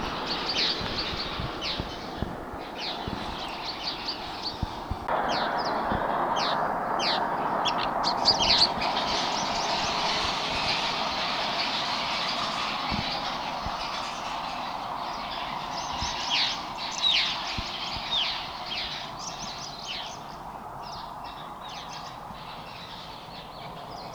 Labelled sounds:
South African Cliff Swallow (Petrochelidon spilodera)
- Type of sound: call